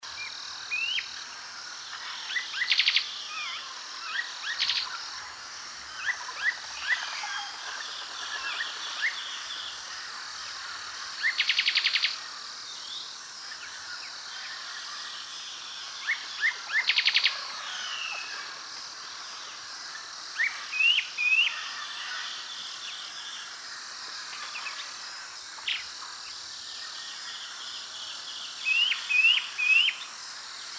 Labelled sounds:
Bluish-slate Antshrike (Thamnomanes schistogynus)
- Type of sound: call
- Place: Parque Estadual Chandless, Santa Rosa do Purus, Acre, Brazil
- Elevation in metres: 250
- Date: 2008-08-04 09:40